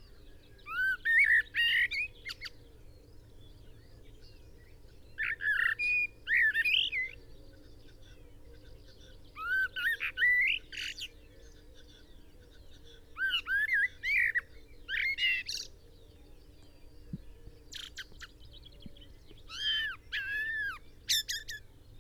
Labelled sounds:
Common Blackbird (Turdus merula)
- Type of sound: song